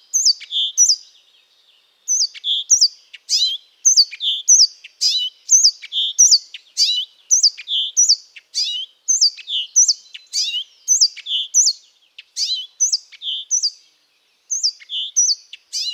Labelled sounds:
Blyth's Reed Warbler (Acrocephalus dumetorum)
- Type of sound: song